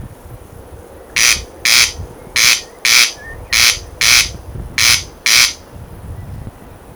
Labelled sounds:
Corn Crake (Crex crex)
- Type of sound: song
- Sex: male
- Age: adult
- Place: Saint-Martin-aux-Champs, Marne, Grand Est, France
- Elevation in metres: 90
- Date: 2020-07-02 21:30